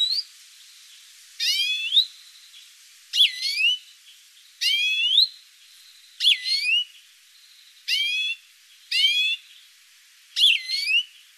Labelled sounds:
European Greenfinch (Chloris chloris)